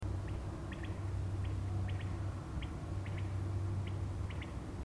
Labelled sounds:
Common Quail (Coturnix coturnix)
- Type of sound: nocturnal flight call
- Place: Berlin, Germany
- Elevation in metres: 40
- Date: 2018-05-21 00:20